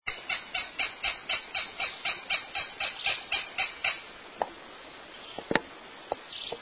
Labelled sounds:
Bicolored Hawk (Accipiter bicolor)
- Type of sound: call
- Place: Cuchilla Negra, Rivera, Uruguay
- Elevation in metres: 120
- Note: couple with nest